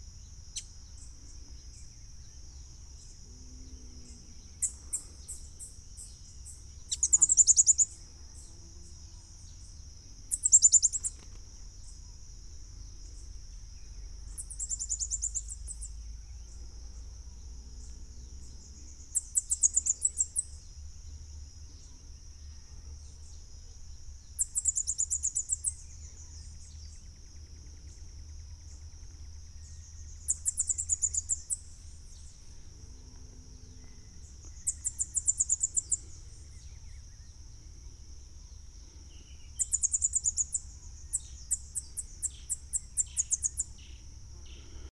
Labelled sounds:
Guira Tanager (Hemithraupis guira)